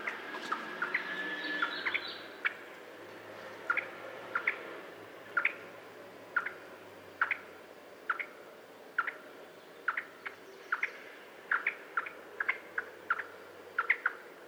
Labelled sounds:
Mountain Trogon (Trogon mexicanus)